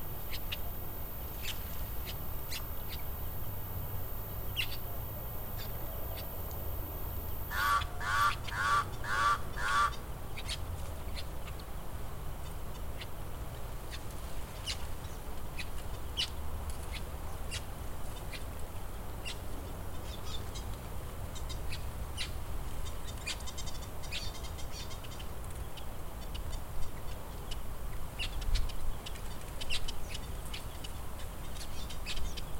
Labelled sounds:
Village Weaver (Ploceus cucullatus)